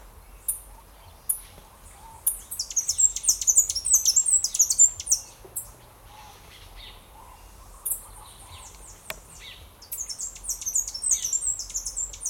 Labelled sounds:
Orange-billed Sparrow (Arremon aurantiirostris)
- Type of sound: call, song
- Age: adult
- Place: Colibri Trail, Rio Ayampe Reserve, Manabí Province, Ecuador
- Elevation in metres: 30
- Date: 2022-01-08 10:00
- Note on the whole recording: About 5m away in understory of forest